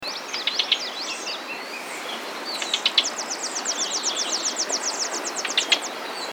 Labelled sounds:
White-bellied Redstart (Luscinia phaenicuroides)
- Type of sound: call
- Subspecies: ichangensis
- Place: Longcanggou, Yingjing, Sichuan, China
- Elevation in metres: 1800
- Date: 2013-05-26 07:53